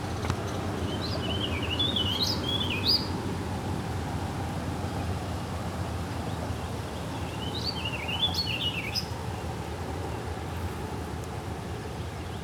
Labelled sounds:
Warbling Vireo (Vireo gilvus)
- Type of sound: call, song
- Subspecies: gilvus
- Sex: male
- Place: 10 (near Bossier City), Bossier Parish, Louisiana, United States
- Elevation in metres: 50
- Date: 2015-05-31 06:27
- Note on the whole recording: Fol XC323677. Breeding. Same/ male #4